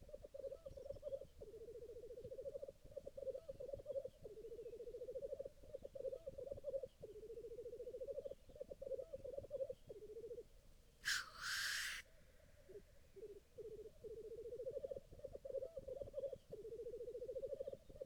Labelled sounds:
Black Grouse (Lyrurus tetrix)